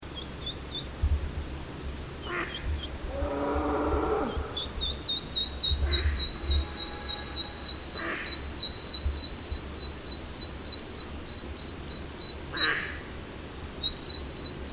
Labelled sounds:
Mallard (Anas platyrhynchos)
- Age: juvenile
- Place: Rennesøy, Rogaland, Norway
- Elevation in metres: 40
- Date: 2013-06-04 23:55
- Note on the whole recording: Recorded near a small pond with surrounding trees and shrubs. My initial thought when i became aware of the bird was that it could be a chick of some waterfowl, but i soon realized that the bird was in flight. The recording has not been edited. Equipment: Roland Edirol R-09HR w/Telinga parabolic dish and universal kit, JVC M-510 /T/U microphone, Sound Devices MM-1 mic preamp